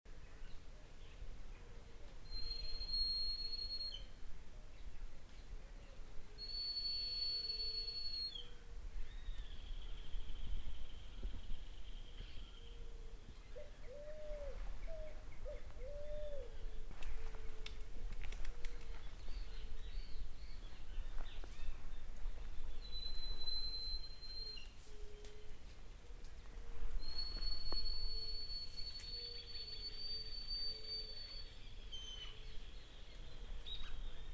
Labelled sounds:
Great Black Hawk (Buteogallus urubitinga)
- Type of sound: call
- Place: Estancia El Matrero, Colonia La Brava, San Javier;, Santa Fe, Argentina
- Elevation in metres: 60
- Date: 2011-08-16 07:00